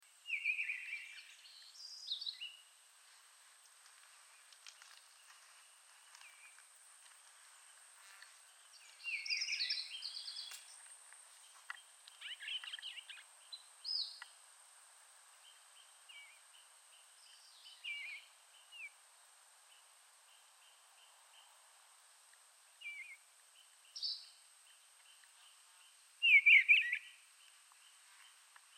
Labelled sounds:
Eastern Bluebird (Sialia sialis)
- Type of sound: call, song
- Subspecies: fulva
- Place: Mesa El Campanero, Yécora, Sonora, Mexico
- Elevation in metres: 2100
- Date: 2019-07-29 11:15
- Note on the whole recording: one of the birds from the prior recording; an interaction with another bird at 0:11, the second bird continuing a little as the first continued to sing (fledged juveniles were seen this morning in this area, and I wonder if it is a juvenile in this section)